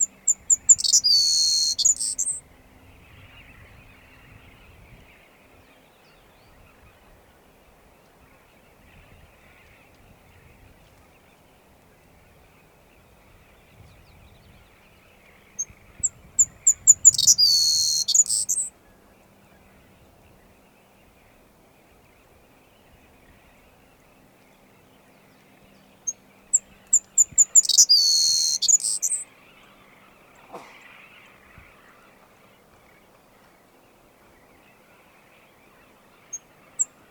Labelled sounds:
Savannah Sparrow (Passerculus sandwichensis)
- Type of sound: song